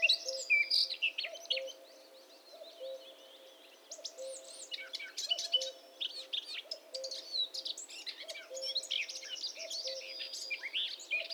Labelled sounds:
Eurasian Blackcap (Sylvia atricapilla)
- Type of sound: song